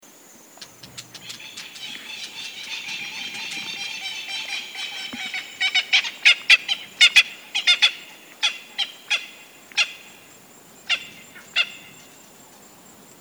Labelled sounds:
Natal Spurfowl (Pternistis natalensis)
- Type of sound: alarm call, flight call
- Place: Mjejane Private Game Reserve, Hectorspruit, Mpumalanga, South Africa
- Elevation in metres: 220
- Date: 2016-06-18 18:00
- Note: Two or more birds were startled and flew towards me (though not seen in the dense bush)